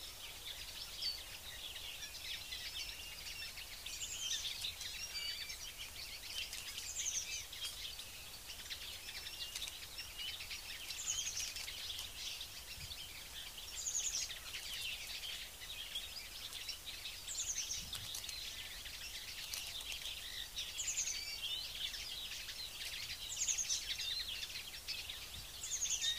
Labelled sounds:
Common Linnet (Linaria cannabina)